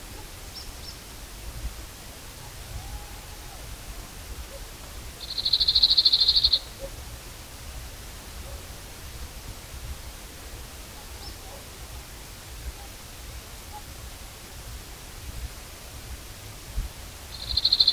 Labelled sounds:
Cirl Bunting (Emberiza cirlus)
- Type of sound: song